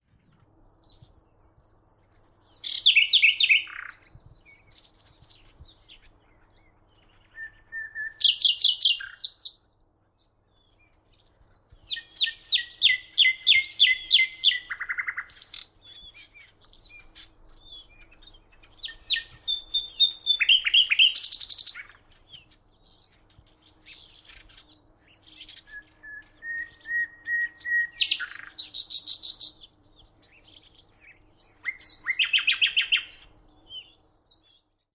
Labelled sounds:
Common Nightingale (Luscinia megarhynchos)
- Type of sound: song
- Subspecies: golzii
- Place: Chatkal Mountains, Uzbekistan
- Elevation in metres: 2300
- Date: 2015-05-21 10:30